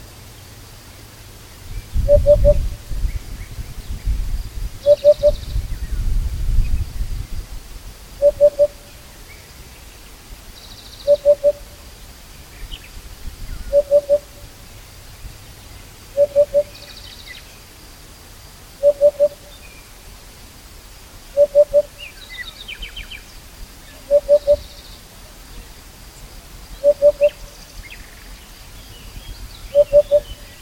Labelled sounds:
Eurasian Hoopoe (Upupa epops)
- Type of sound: song